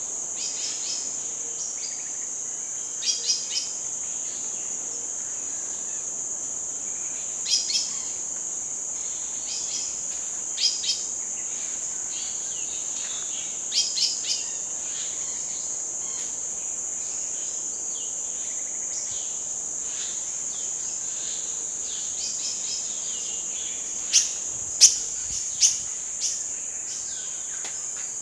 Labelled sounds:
Little Spiderhunter (Arachnothera longirostra)
- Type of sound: call, flight call
- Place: Thomson Nature Park, Singapore
- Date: 2021-08-27 09:00